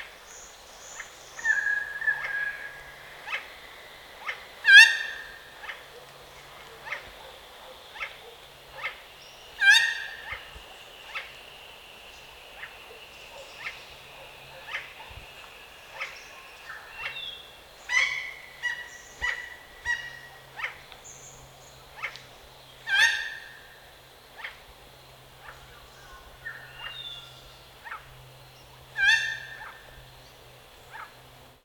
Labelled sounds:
Noisy Friarbird (Philemon corniculatus)